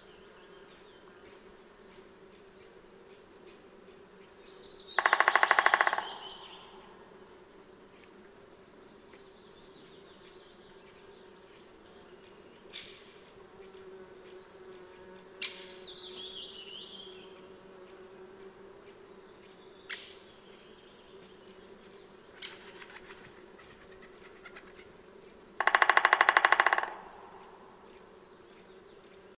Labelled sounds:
Eurasian Three-toed Woodpecker (Picoides tridactylus)